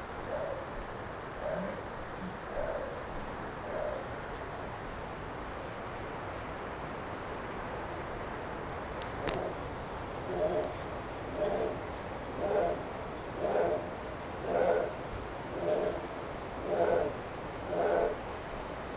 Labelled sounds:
Bare-throated Tiger Heron (Tigrisoma mexicanum)
- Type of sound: call